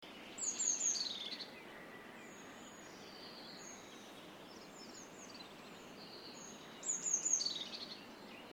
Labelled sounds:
Azure Tit (Cyanistes cyanus)
- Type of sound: song
- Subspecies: tianschanicus
- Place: Sharyn Hunting Lodges, Shonzhy (Chundzha), Kazakhstan
- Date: 2007-05-07